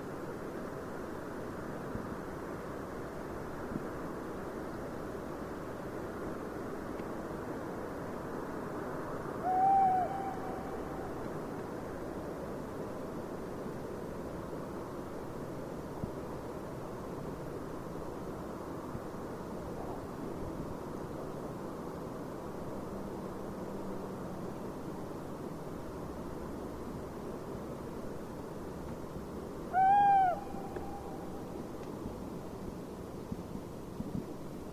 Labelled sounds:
Tawny Owl (Strix aluco)
- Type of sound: song